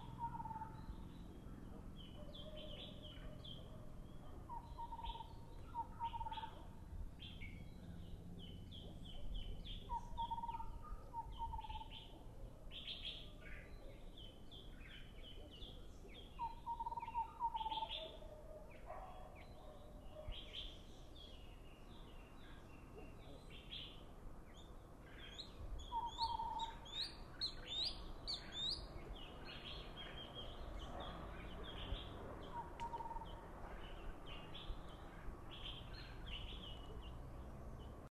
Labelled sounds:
Crested Goshawk (Accipiter trivirgatus)
- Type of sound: call